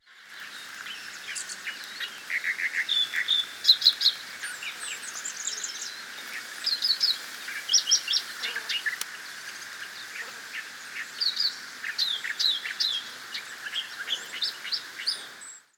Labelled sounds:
Australian Reed Warbler (Acrocephalus australis)
- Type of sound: song
- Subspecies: australis
- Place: Narrandera, New South Wales, Australia
- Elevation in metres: 150
- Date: 2013-10-16 11:00